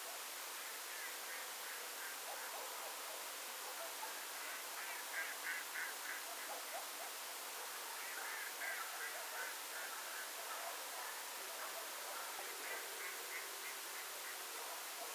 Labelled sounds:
Mallard (Anas platyrhynchos)
- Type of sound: nocturnal flight call
- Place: Solsonès (near Solsona), Lleida, Catalunya, Spain
- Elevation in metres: 700
- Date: 2020-10-31 22:30